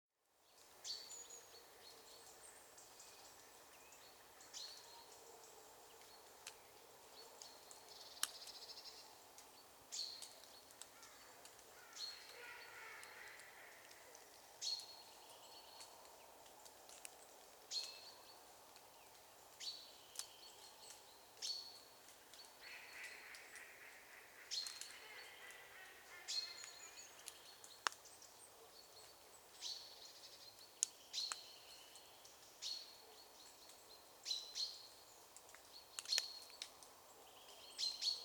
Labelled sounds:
Common Chaffinch (Fringilla coelebs)
- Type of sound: call
- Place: Souvigny-de-Touraine, Indre-et-Loire, Centre-Val de Loire, France
- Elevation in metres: 130
- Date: 2022-12-27 08:50